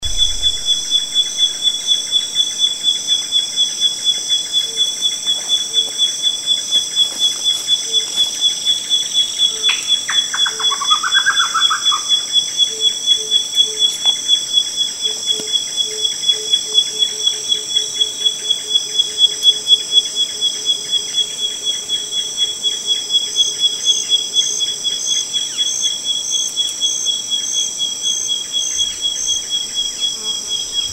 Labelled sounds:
Olive-green Camaroptera (Camaroptera chloronota)
- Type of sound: song
- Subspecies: kelsalli
- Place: Atewa Range, Sagyimase, Ghana
- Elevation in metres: 500
- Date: 2010-03-10
- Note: This guy went on forever I only captured the middle of the song as I wasn't sure when he'd stop. I figured 30 seconds gave you the gist